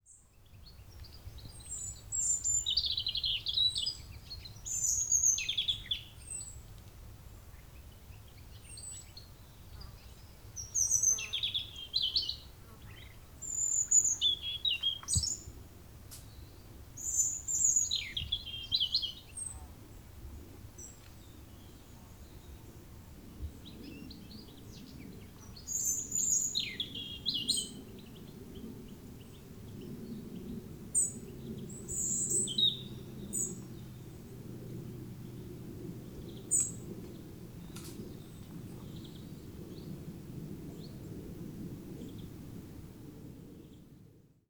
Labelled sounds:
European Robin (Erithacus rubecula)
- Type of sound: alarm call, call, song
- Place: Acquapendente, Province of Viterbo, Lazio, Italy
- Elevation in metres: 400
- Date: 2022-10-27 15:00